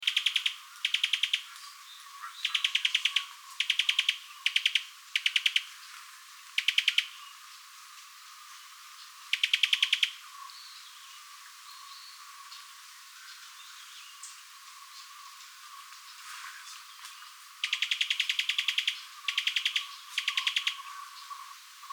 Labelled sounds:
Cuban Tody (Todus multicolor)
- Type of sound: call
- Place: Los Hondones (approximate), Matanzas Province, Cuba
- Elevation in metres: 15
- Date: 2011-02-18 07:53